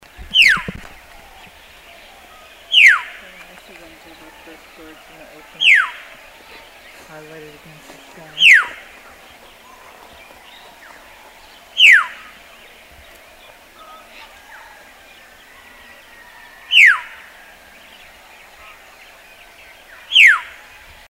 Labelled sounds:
Black-hooded Oriole (Oriolus xanthornus)
- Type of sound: call
- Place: Tea plantation, Golaghat, Assam, India
- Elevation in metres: 80
- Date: 2012-11-25 15:30